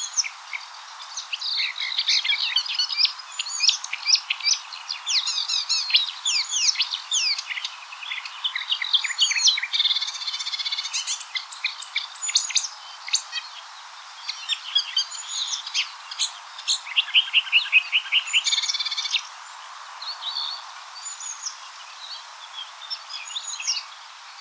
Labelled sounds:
Marsh Warbler (Acrocephalus palustris)
- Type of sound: song